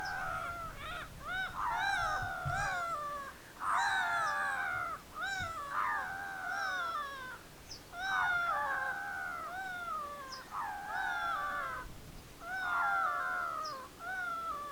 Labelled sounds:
Black-headed Gull (Chroicocephalus ridibundus)
- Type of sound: call
- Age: adult
- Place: L'Aiguillon-la-Presqu'ile, Vendée, Pays de la Loire, France
- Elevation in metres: 0
- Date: 2023-09-29 08:00